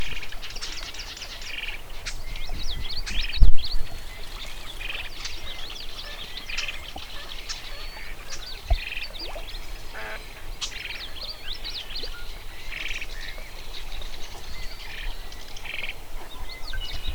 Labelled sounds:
Marsh Wren (Cistothorus palustris)
- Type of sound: call
- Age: adult
- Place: Monte Vista NWR, Rio Grande Co., Colorado, United States
- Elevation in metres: 2300
- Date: 2022-07-23 5:30
- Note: Call "b e e e e, b e e e e , b e e e e." Natural vocalization from marshy area with grasses and cattails